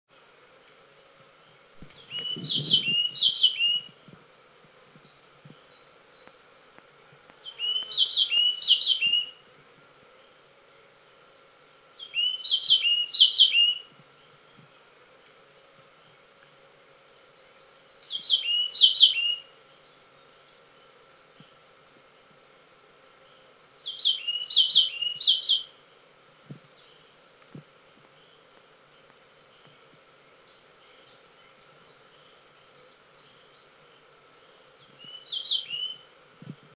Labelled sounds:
Elegant Tit (Pardaliparus elegans)
- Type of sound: song
- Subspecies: albescens
- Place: Negros; Mt. Talinas area, near Valencia, Philippines
- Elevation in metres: 1200
- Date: 2014-04-20 09:00